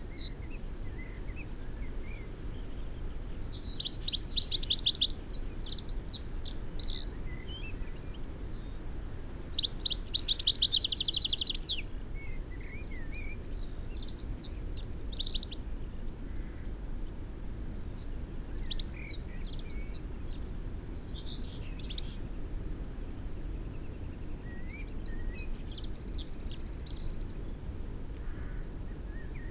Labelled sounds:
European Goldfinch (Carduelis carduelis)